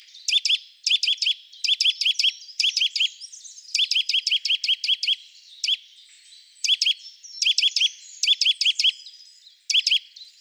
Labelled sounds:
Eurasian Nuthatch (Sitta europaea)
- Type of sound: call
- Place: bois de Feuguerolles (near Feuguerolles-Bully), Calvados, Normandy, France
- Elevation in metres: 60
- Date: 2024-03-30 10:04